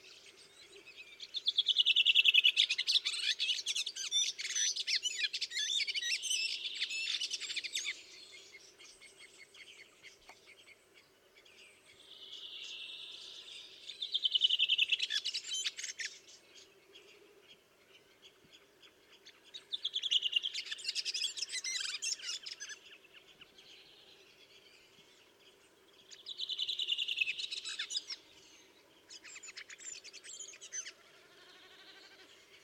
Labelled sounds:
Redwing (Turdus iliacus)
- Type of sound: song
- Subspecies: coburni
- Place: Southern Region, Iceland
- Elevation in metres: 100
- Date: 2017-06-29 06:00